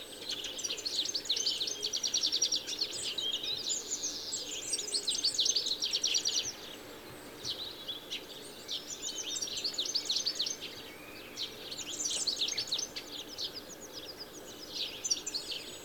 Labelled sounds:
European Goldfinch (Carduelis carduelis)
- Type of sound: song
- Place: Gedser, Danmarksgade, Denmark
- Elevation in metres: 8
- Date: 2014-04-06 08:47